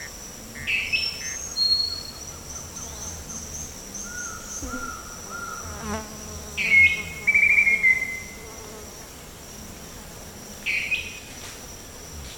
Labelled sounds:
Lawrence's Thrush (Turdus lawrencii)